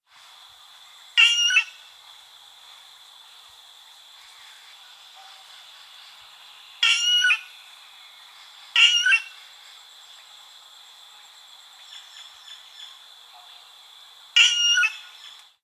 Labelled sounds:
Inca Jay (Cyanocorax yncas)
- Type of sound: call
- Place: Quebrada Upaquihua, San Martín, Peru
- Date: 2008-01-02 08:15
- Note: ID certainty 100%. (Archiv. tape 525 side A track 33 seq. A)